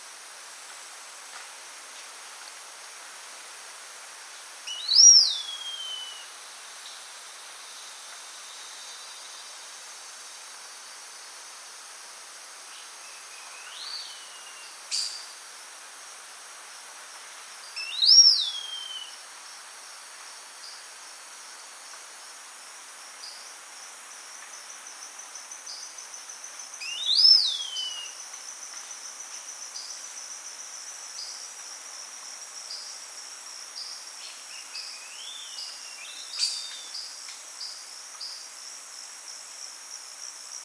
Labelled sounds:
Red-capped Manakin (Ceratopipra mentalis)
- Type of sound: call